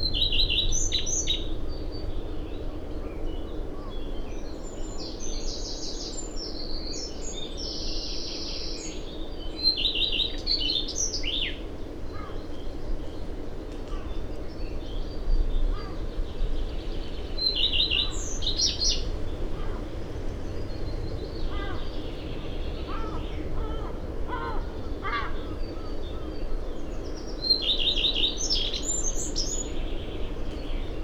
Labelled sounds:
Common Redstart (Phoenicurus phoenicurus)
- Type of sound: song